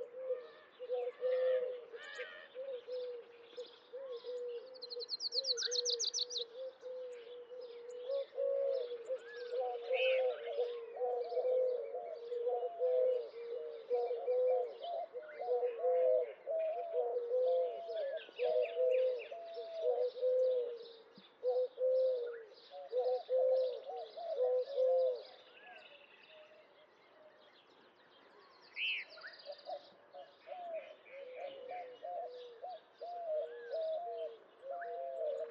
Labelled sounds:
Eurasian Collared Dove (Streptopelia decaocto)